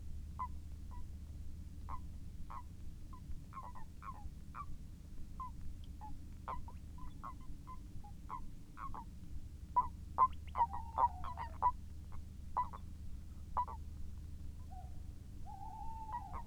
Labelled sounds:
Common Toad (Bufo bufo)
- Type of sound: advertisement call